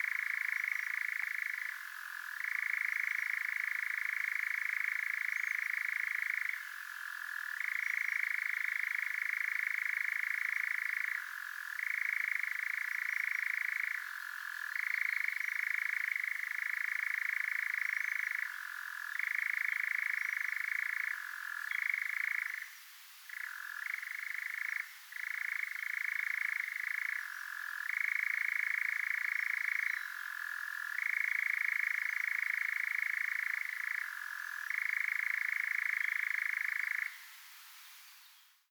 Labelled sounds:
European Nightjar (Caprimulgus europaeus)
- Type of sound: song